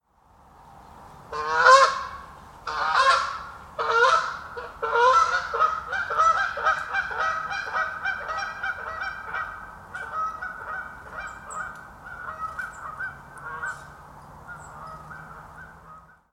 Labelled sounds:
Canada Goose (Branta canadensis)
- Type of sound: flight call
- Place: Umeå stad, Västerbottens län, Sweden
- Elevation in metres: 10
- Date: 2020-03-29 08:00